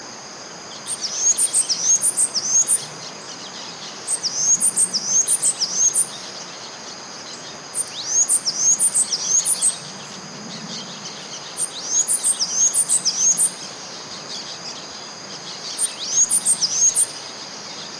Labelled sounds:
Bananaquit (Coereba flaveola)
- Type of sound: song
- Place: Rio Frio road, Merida, Venezuela
- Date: 2000-07-25 09:00
- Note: ID certainty 100%. (Archiv. tape 112 side A track 34 seq. A)